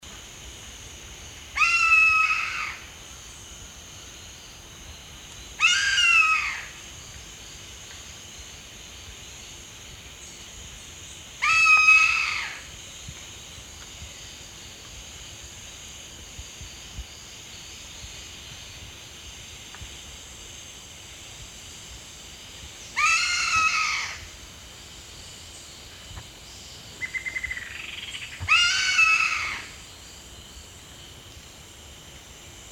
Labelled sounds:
Black Caracara (Daptrius ater)
- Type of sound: call
- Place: Zamora-Chinchipe: 1-2 km W Shaimi, Nangaritza Valley, Ecuador
- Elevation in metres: 1000
- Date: 2007-03-31 09:00